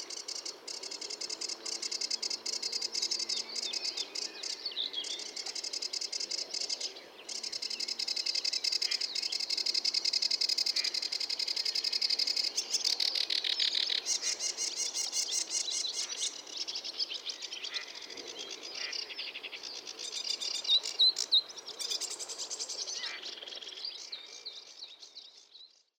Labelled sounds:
Sedge Warbler (Acrocephalus schoenobaenus)
- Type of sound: song